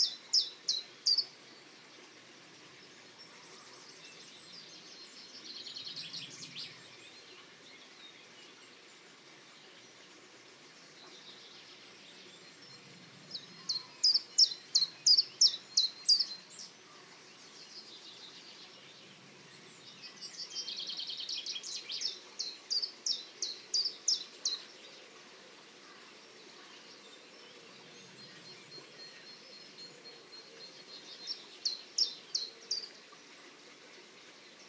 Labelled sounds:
Common Chiffchaff (Phylloscopus collybita)
- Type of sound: song